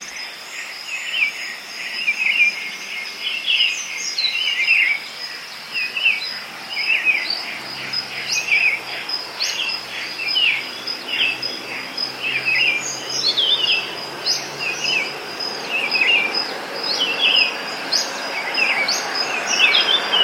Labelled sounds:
Buff-throated Saltator (Saltator maximus)
- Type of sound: song
- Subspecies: maximus
- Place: Cordillera Escalera, San Martin, Peru
- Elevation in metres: 1100
- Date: 2014-05-18 10:30